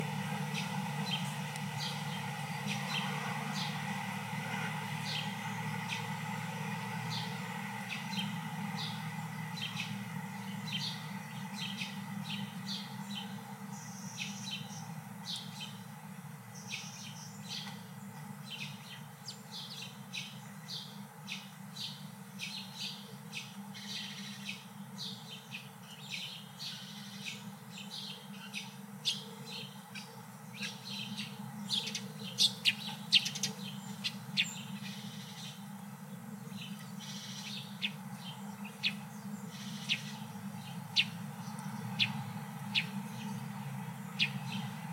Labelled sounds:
Eurasian Tree Sparrow (Passer montanus)
- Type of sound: alarm call, call
- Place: Bobingen / Schwettinger -in Bayern, Germany
- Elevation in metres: 516
- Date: 2021-07-27